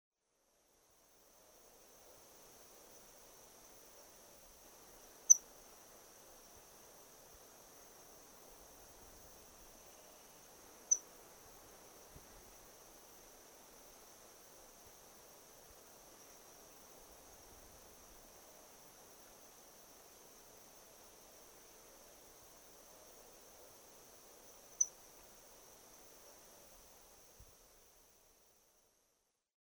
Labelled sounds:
Blue-billed Black Tyrant (Knipolegus cyanirostris)
- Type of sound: call
- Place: Estancia El Potrero (limite Norte), Gualeguaychu_Entre Rios, Argentina
- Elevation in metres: 27
- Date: 2008-11-25
- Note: 32º54’12”S 58º11’56”W